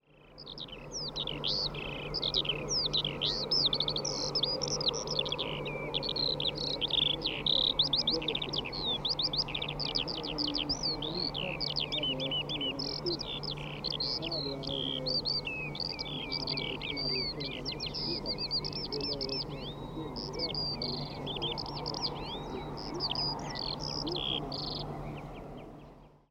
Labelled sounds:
Eurasian Skylark (Alauda arvensis)
- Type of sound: song
- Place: Ottenby, Öland, Sweden
- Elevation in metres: 0
- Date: 2023-04-10 09:00